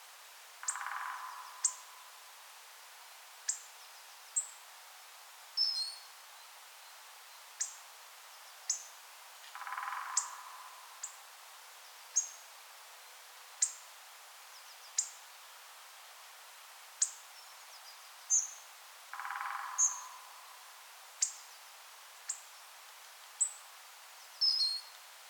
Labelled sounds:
Hawfinch (Coccothraustes coccothraustes)
- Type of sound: song